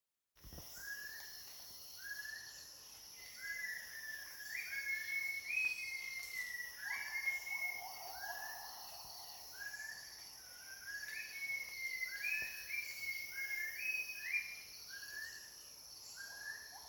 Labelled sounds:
Rufous-collared Kingfisher (Actenoides concretus)
- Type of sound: song
- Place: SAFE project, Sabah, Borneo, Malaysia
- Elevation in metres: 430
- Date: 2019-09-01 07:12